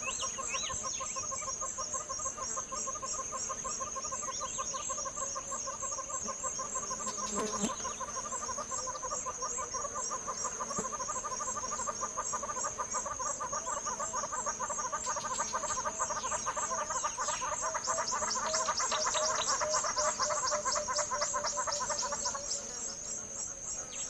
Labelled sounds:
Southern Red-billed Hornbill (Tockus rufirostris)
- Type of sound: song